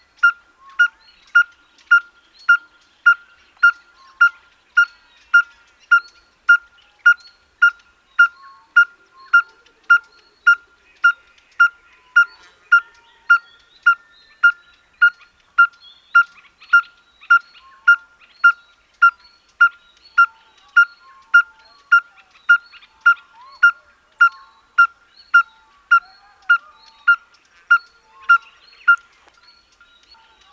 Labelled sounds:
Red-fronted Tinkerbird (Pogoniulus pusillus)
- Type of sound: song